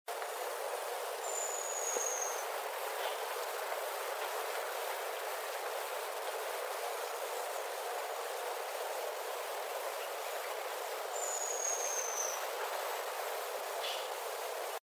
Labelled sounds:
White-whiskered Puffbird (Malacoptila panamensis)
- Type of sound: song
- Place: Ecuador 17km NW Pedro Vicente Maldonado, Pichincha, Ecuador
- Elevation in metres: 370
- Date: 1997-07-16 11:30